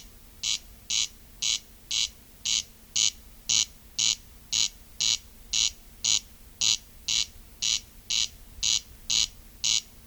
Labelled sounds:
Corn Crake (Crex crex)
- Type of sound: song